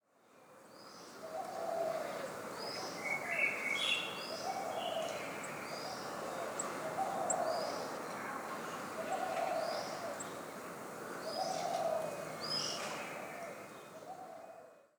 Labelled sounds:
Yellow-browed Bunting (Emberiza chrysophrys)
- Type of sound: call, flight call
- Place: Tianlin Community, Shanghai, China
- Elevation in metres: 10
- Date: 2022-10-18 08:50